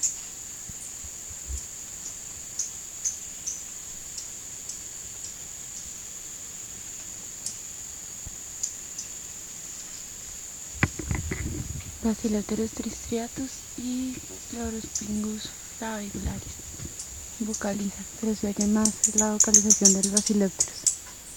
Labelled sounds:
Three-striped Warbler (Basileuterus tristriatus)